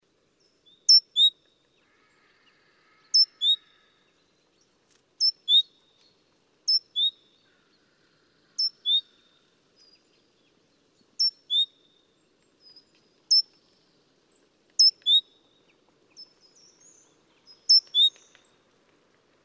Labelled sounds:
Great Tit (Parus major)
- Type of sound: call
- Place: Navàs, El Bages, Catalunya, Spain
- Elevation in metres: 550
- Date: 2022-02-19 09:00